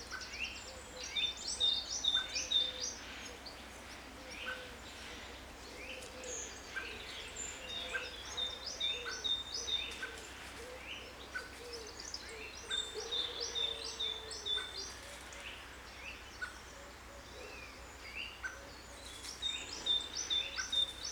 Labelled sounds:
Great Tit (Parus major)